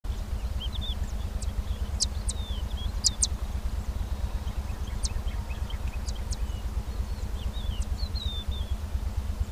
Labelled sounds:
Zitting Cisticola (Cisticola juncidis)
- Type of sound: call
- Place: sidi moussa-oualidia, el jadida, marruecos, Morocco
- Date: 2017-06-19